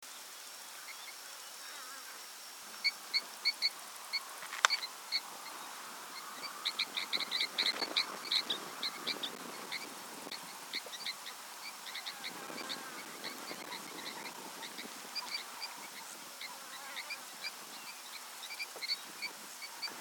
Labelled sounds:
Quailfinch (Ortygospiza atricollis)
- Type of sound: flight call
- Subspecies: digressa
- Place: Benfontijn Gamereserve, Lejweleputswa, Free State, South Africa
- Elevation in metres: 1200
- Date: 2013-01-17